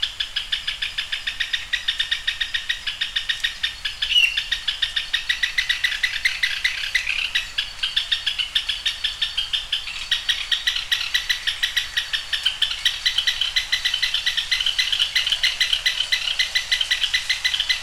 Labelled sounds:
Great Xenops (Megaxenops parnaguae)
- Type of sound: song